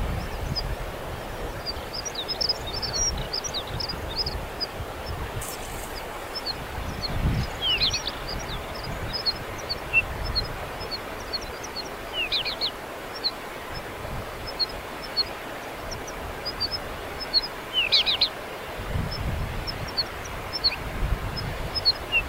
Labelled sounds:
Northern Wheatear (Oenanthe oenanthe)
- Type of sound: song